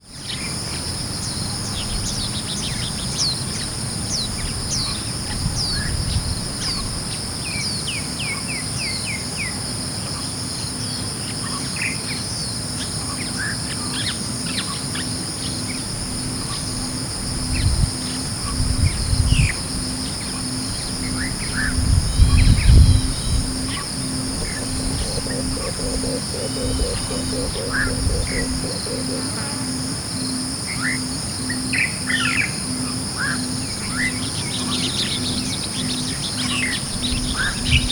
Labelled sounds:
Barred Buttonquail (Turnix suscitator)
- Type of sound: song
- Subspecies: rostratus
- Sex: female
- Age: adult
- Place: Taiwan, Hualien County, Taiwan Province
- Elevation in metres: 80
- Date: 2021-05-16 06:38
- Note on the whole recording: The very low frequency (245-300 Hz) continuing hooting of the Barred Buttonquail. Starting from 00:08 and ended at 00:50, for around 42 seconds. Previously an even lower drumming was heard, however not sure whether it belongs to the same bird or same species. Sound comes from a distance of about 30-100 m, in a small pasture patch with grass height around 1 m